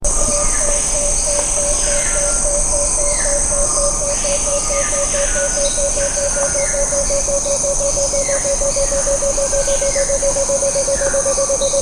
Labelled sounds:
Striated Antthrush (Chamaeza nobilis)
- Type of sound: song
- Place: Manú Province, Madre de Dios, Peru
- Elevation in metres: 440
- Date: 2014-08-14 08:00
- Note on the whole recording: Calling from terra firme forest